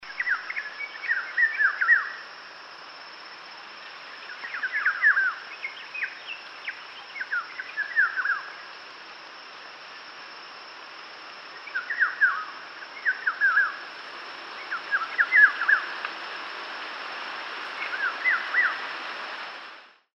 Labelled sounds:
African Golden Oriole (Oriolus auratus)